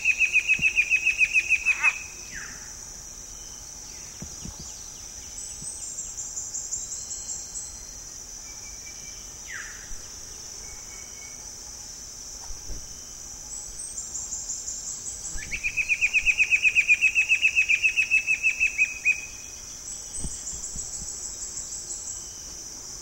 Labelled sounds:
Large Woodshrike (Tephrodornis virgatus)
- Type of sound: song